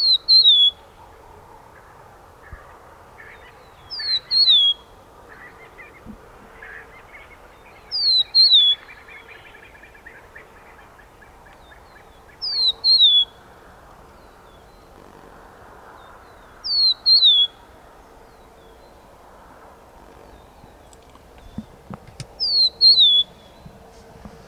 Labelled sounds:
Rufous-naped Lark (Mirafra africana)